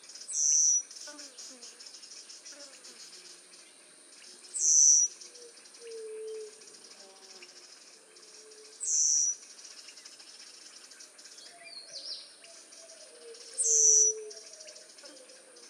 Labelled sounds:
Blue-black Grassquit (Volatinia jacarina)
- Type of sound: song